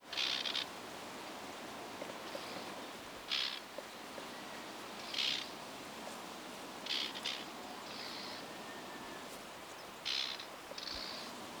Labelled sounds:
Eurasian Reed Warbler (Acrocephalus scirpaceus)
- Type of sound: alarm call, begging call, call
- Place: Asse, Vlaams-Brabant, Vlaanderen, Belgium
- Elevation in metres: 40
- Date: 2020-06-27 08:49
- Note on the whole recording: Editing: +db Birds calling most likely close to nest site